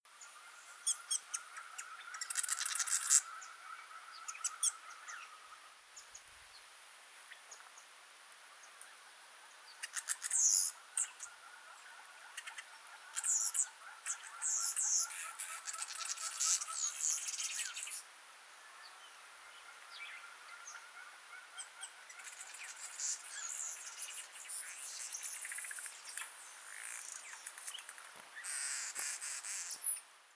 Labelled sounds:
Vitelline Masked Weaver (Ploceus vitellinus)
- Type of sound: call, song
- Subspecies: vitellinus
- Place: Lagune de Somone (Dalaal Diam), Senegal
- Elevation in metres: 0
- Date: 2018-05-13 15:00